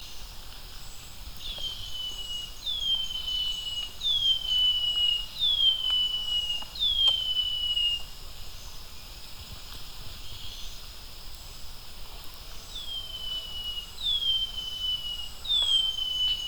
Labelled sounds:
Brown-headed Greenlet (Hylophilus brunneiceps)
- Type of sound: song
- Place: Tabajos tracks, Sao Gabriel da Cachoeira, Amazonas, Brazil
- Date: 2006-07-24 07:00
- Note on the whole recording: ID certainty 100%. (Archiv. tape 393 side B track 38 seq. B)